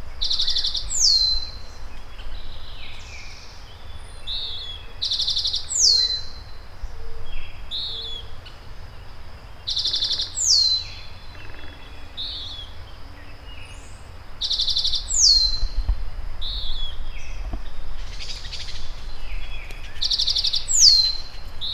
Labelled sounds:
Spotted Towhee (Pipilo maculatus)
- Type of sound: song